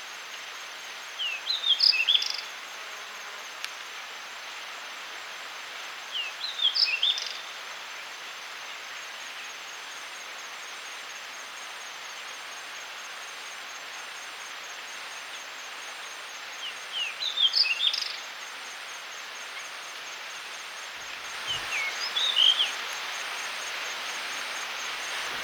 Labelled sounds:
Pied Bush Chat (Saxicola caprata)